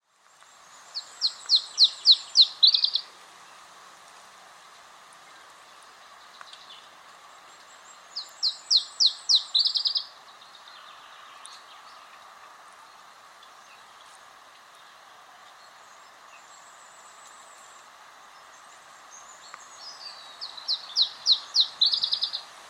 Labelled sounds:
Iberian Chiffchaff (Phylloscopus ibericus)
- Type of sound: song
- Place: Pinhal da Gelfa (near Vila Praia de Âncora), Caminha, Viana do Castelo, Portugal
- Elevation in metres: 10
- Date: 2022-04-03 11:15